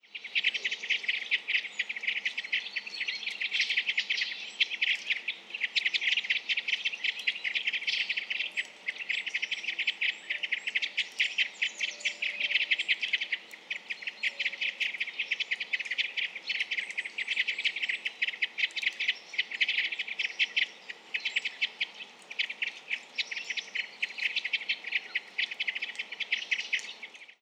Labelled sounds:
Parrot Crossbill (Loxia pytyopsittacus)
- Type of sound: excitement call
- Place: Kåddis, Umeå, Västerbottens län, Sweden
- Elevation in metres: 60
- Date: 2021-09-24 09:00